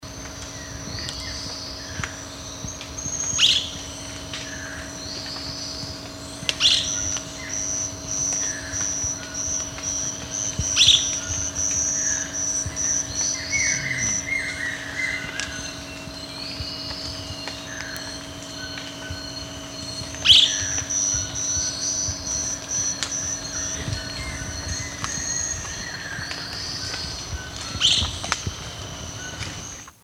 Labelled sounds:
Ash-throated Gnateater (Conopophaga peruviana)
- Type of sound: call
- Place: Orellana: 'Maxus' road km 37 (27 km SSE Pompeya), Ecuador
- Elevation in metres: 250
- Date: 1994-07-03 06:00